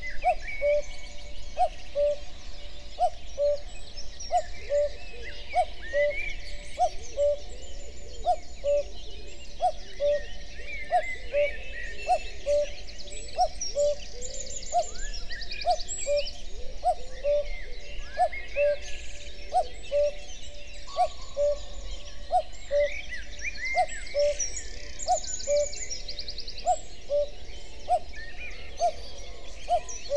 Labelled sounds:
Common Cuckoo (Cuculus canorus)
- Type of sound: song